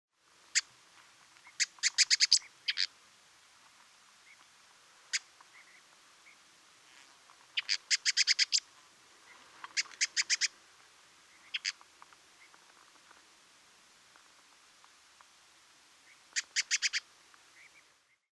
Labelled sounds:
Karoo Scrub Robin (Cercotrichas coryphoeus)
- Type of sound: call
- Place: Brandvlei area, Northern Cape, South Africa
- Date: 2017-09-21 07:00